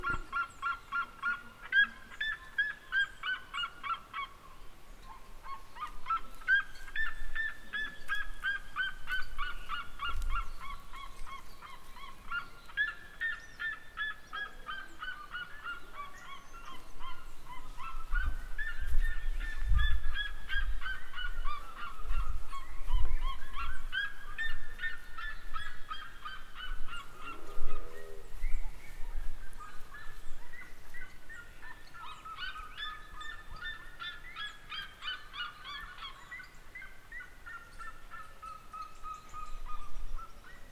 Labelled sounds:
Red-legged Seriema (Cariama cristata)
- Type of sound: song
- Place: Fragaria, Itamonte, Minas Gerais, Brazil
- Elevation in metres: 1400
- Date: 2015-06-23 07:30